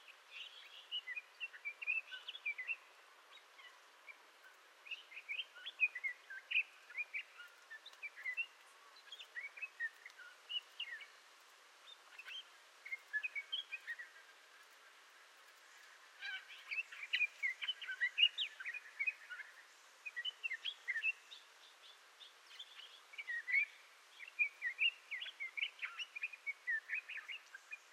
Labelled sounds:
Scott's Oriole (Icterus parisorum)
- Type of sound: subsong